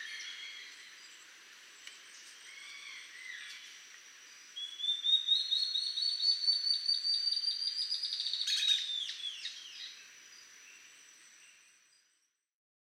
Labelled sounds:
Ocellated Antbird (Phaenostictus mcleannani)
- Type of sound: song